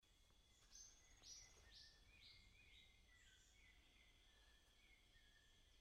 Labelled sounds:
Olivaceous Woodcreeper (Sittasomus griseicapillus)
- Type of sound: song
- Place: Piracaia, São Paulo, Brazil
- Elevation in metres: 850
- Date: 2014-11-07 06:00